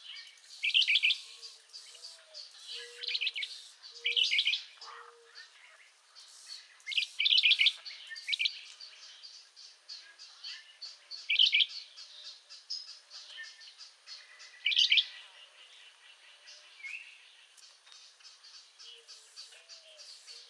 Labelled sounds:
Crissal Thrasher (Toxostoma crissale)
- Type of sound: call